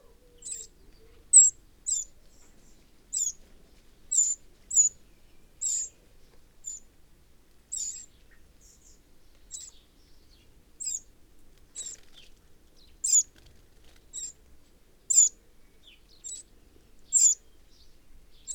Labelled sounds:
Eurasian Wren (Troglodytes troglodytes)
- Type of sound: call